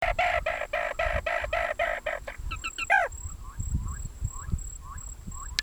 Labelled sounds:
Black Rail (Laterallus jamaicensis)
- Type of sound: alarm call, song
- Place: Sur de Pista Aerea de Brus laguna, Departamento de gracias a dios, Honduras
- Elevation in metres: 10
- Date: 2016-09-20 15:00